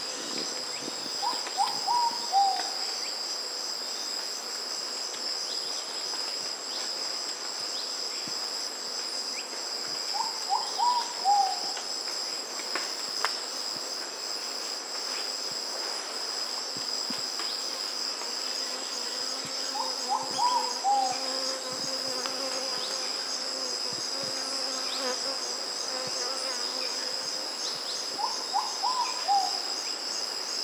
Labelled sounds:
Ruddy Pigeon (Patagioenas subvinacea)
- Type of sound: song
- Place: Iturralde, Departamento de La Paz, Bolivia
- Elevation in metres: 360
- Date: 2017-11-11 13:30
- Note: Amplified, high-pass 250-300 Hz